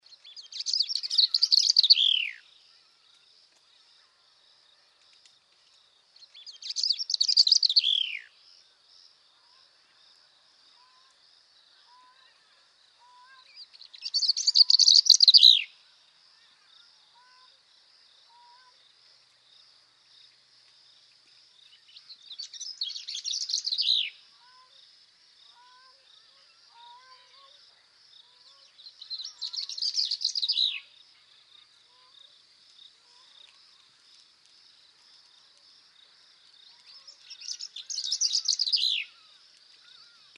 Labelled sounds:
Cape Grassbird (Sphenoeacus afer)
- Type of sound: song
- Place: Creighton area, Kwazulu-Natal, South Africa
- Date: 2014-10-27 17:00